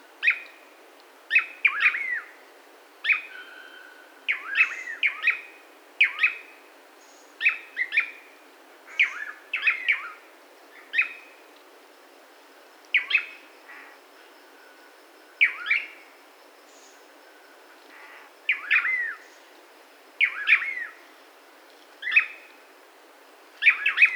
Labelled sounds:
Blue Manakin (Chiroxiphia caudata)
- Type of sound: Lekking display